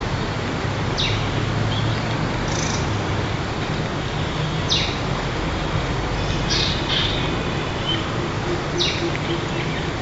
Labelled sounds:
Taiga Flycatcher (Ficedula albicilla)
- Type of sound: call
- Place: Lao Cai, Vietnam
- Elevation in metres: 160
- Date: 2009-04-09 07:00